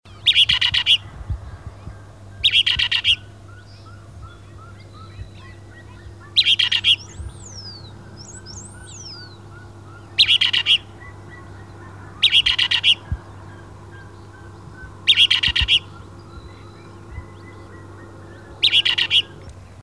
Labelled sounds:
Lesser Elaenia (Elaenia chiriquensis)
- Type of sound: song
- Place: Tapira, Minas Gerais state, Brazil
- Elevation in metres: 1100
- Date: 2007-11-01 10:00